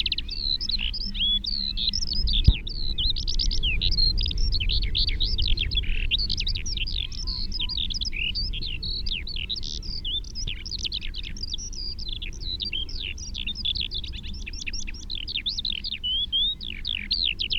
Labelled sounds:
Eurasian Skylark (Alauda arvensis)
- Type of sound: song